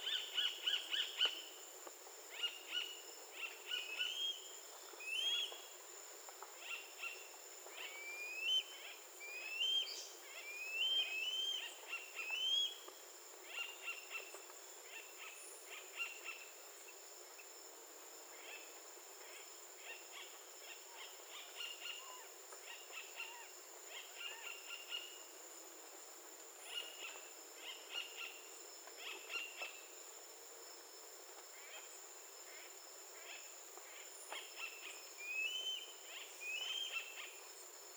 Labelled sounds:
Semiplumbeous Hawk (Leucopternis semiplumbeus)
- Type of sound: call
- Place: 17km NW Pedro Vicente Maldonado, Pichincha, Ecuador
- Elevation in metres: 300
- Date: 1997-07-12 07:40
- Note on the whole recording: Calls from a pair perched, probably interacting with pair of Buteo magnirostris. Near end, one bird flew farther off to vocalize. Disturbed forest edge